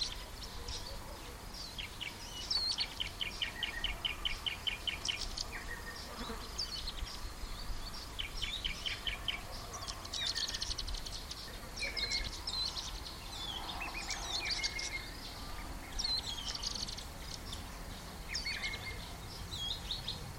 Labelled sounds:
White-backed Mousebird (Colius colius)
- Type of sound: call